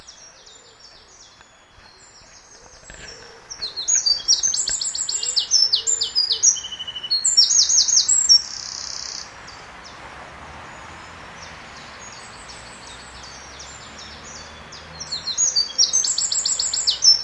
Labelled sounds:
Eurasian Wren (Troglodytes troglodytes)
- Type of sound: song
- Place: Woluwe-Saint-Lambert, Bruxelles, Belgium
- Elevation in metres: 50
- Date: 2015-06-14 07:45